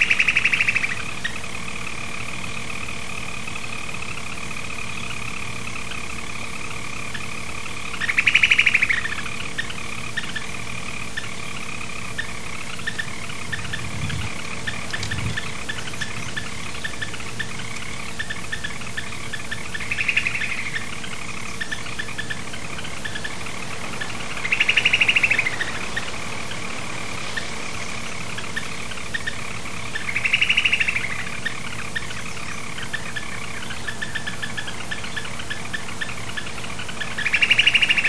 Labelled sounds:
Great Xenops (Megaxenops parnaguae)
- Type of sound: song